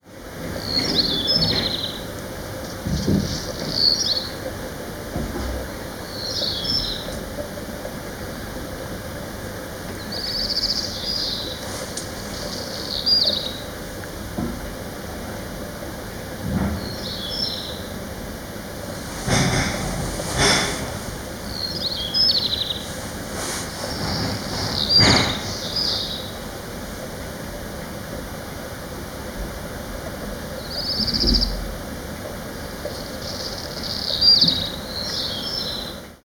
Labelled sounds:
Black Redstart (Phoenicurus ochruros)
- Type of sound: song
- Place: Arles, Bouches-du-Rhône, Provence-Alpes-Côte d'Azur, France
- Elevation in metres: 10
- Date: 2017-04-08 06:46